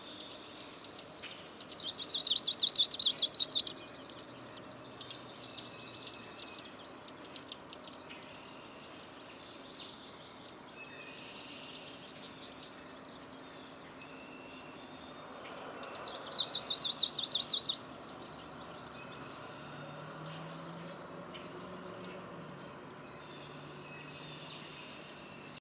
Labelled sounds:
Palm Warbler (Setophaga palmarum)
- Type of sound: song